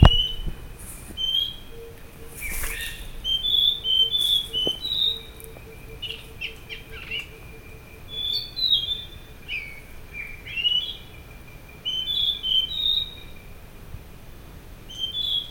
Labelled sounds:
Forest Robin (Stiphrornis erythrothorax)
- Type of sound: song
- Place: Tiwai Island Wildlife Sanctuary, Sierra Leone
- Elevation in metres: 130
- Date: 2022-12-06 10:30